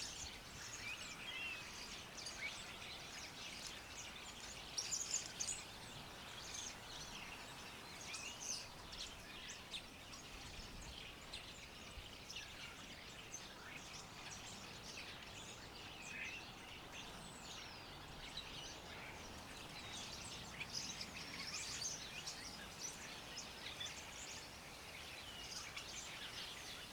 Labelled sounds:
Common Starling (Sturnus vulgaris)
- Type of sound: call